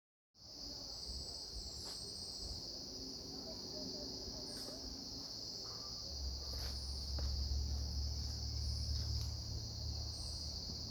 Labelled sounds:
Bicol Ground Warbler (Robsonius sorsogonensis)
- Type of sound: song
- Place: Real, Quezon, Calabarzon, Philippines
- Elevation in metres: 700
- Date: 2021-11-30 12:30